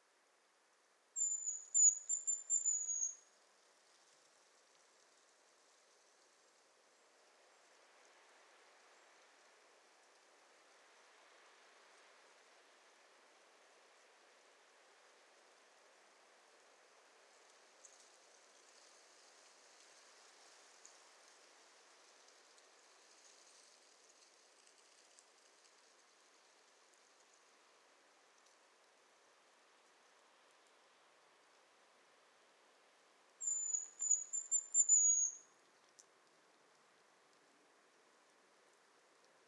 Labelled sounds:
Hazel Grouse (Tetrastes bonasia)
- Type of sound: song